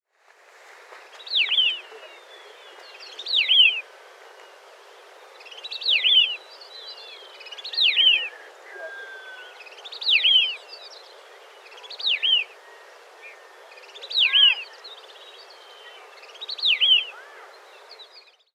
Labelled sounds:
Streaked Laughingthrush (Trochalopteron lineatum)
- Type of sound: song
- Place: Thulo Syabru, Rasuwa, Bagmati Province, Nepal
- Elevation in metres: 2100
- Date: 2023-03-04 08:00